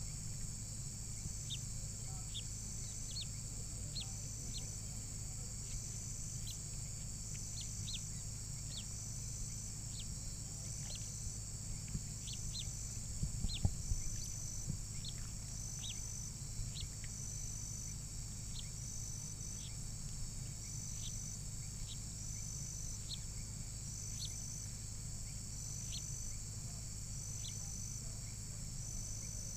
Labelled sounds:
Ladder-tailed Nightjar (Hydropsalis climacocerca)
- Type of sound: calls, song and mechanical sound at the end
- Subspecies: schomburgki
- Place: Mine de repentir, French Guiana
- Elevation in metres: 120
- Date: 2021-11-24 19:00
- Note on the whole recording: Mechanical sound already recorded by D. Lane at least. Very similar sound done by Hydropsalis maculicaudus and Hydropsalis cayennensis. Linked to breeding behaviour?